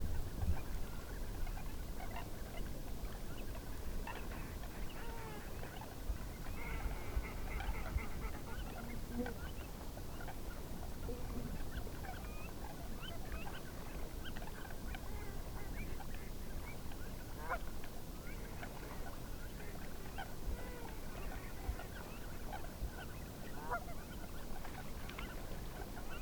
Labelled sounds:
American Coot (Fulica americana)
- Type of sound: call
- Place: Hope Lake, Glacier County, Montana, United States
- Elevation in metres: 1200
- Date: 2016-09-24 18:23